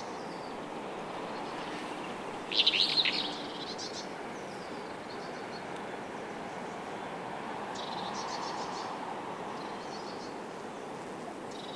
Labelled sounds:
Eastern Black-eared Wheatear (Oenanthe melanoleuca)
- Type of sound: song